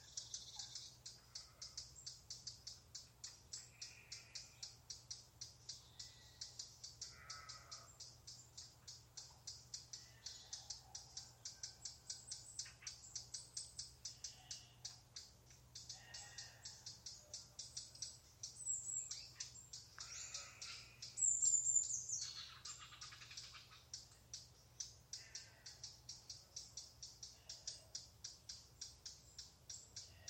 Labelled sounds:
Eurasian Blackcap (Sylvia atricapilla)
- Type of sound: alarm call